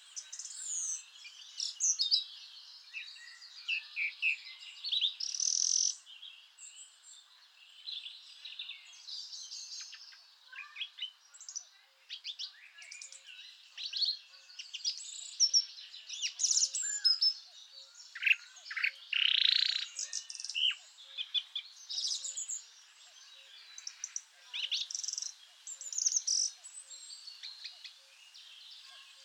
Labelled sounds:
Song Thrush (Turdus philomelos)